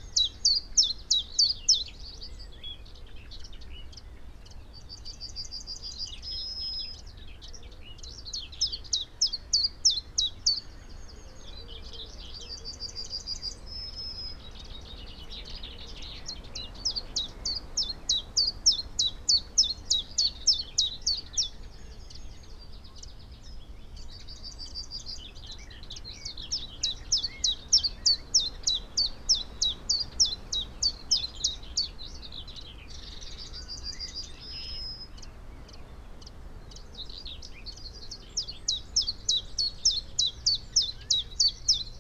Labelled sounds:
Common Chiffchaff (Phylloscopus collybita)